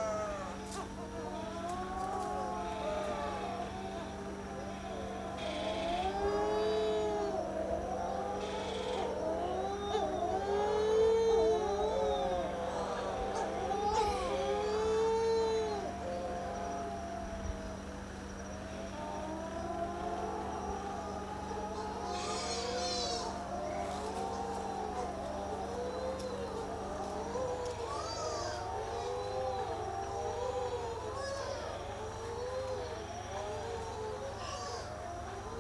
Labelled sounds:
Wedge-tailed Shearwater (Ardenna pacifica)
- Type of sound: song